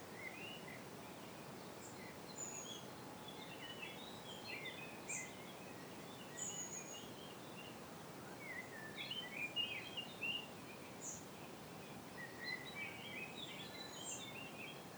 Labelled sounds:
Spotted Flycatcher (Muscicapa striata)